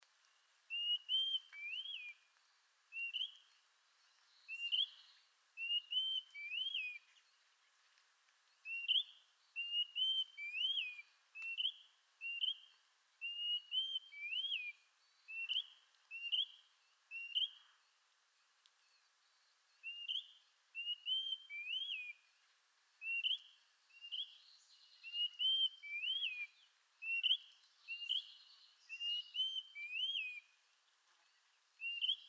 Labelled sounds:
Greater Pewee (Contopus pertinax)
- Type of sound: dawn song, trill
- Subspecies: pertinax
- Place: Mesa El Campanero, Yécora, Sonora, Mexico
- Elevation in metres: 2100
- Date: 2018-07-30 11:08
- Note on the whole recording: dawn song with a few trills in the middle of the day, from 15m up in a pine; interval altered at 1:36